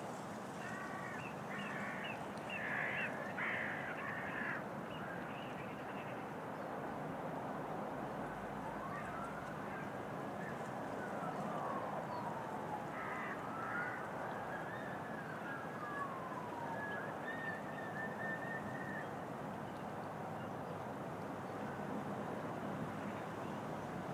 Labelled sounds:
Hooded Crow (Corvus cornix)
- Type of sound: call